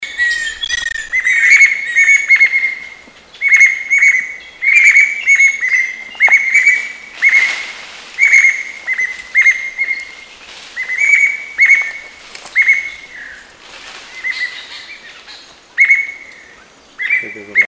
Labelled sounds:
Greater Necklaced Laughingthrush (Pterorhinus pectoralis)
- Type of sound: call
- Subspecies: pectoralis
- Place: Panbari Forest, Golaghat, Assam, India
- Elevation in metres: 100
- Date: 2012-11-25 11:00
- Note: Several birds seen in a large group moving through the canopy, after playback of XC116548, some langurs can be heard moving through the trees as well